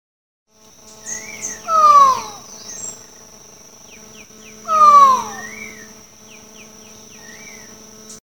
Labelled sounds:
Collared Forest Falcon (Micrastur semitorquatus)
- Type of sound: call
- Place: Los Tarrales, Guatemala
- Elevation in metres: 800
- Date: 2016-05-29 07:30